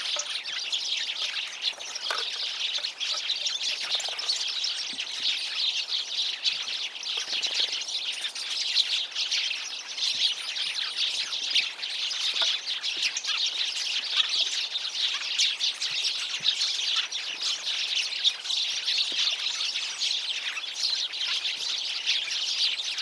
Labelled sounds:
Eurasian Tree Sparrow (Passer montanus)
- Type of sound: call